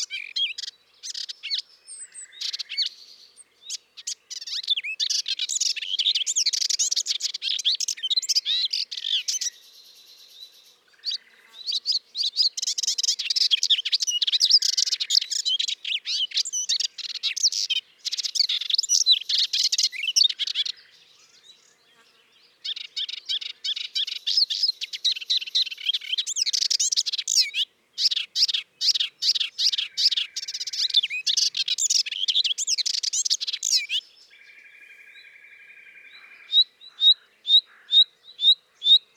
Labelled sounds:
Melodious Warbler (Hippolais polyglotta)
- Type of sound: song